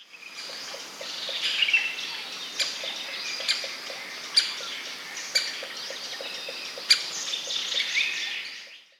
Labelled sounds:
Grey-capped Pygmy Woodpecker (Yungipicus canicapillus)
- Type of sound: call
- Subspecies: canicapillus
- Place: Thikhong Substation, Thung Yai Naresuan Wildlife Sanctuary, Thailand
- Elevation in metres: 800
- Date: 2017-12-09 09:00